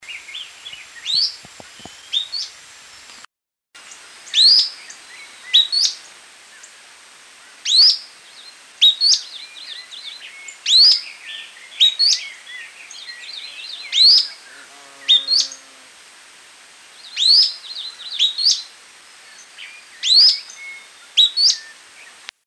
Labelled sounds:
Grey-bellied Spinetail (Synallaxis cinerascens)
- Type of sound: song
- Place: Itatiaia National Park. Agulhas Negras road, Brazil
- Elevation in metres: 2100
- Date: 1997-11-06 15:40
- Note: in gallery woodland, by marsh - natural and after playback